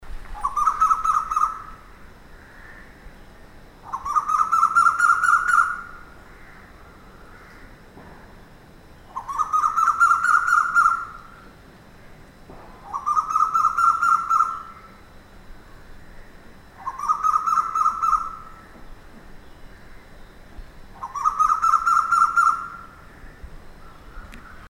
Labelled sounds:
Asian Koel (Eudynamys scolopaceus)
- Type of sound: call
- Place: Praia de Calangute, North Goa, Goa, India
- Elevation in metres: 20
- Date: 2017-12-16 06:30
- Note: Same bird as XC400194. Still dark